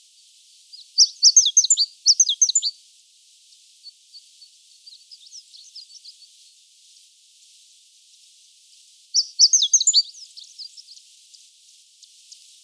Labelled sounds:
Japanese Reed Bunting (Emberiza yessoensis)
- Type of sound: song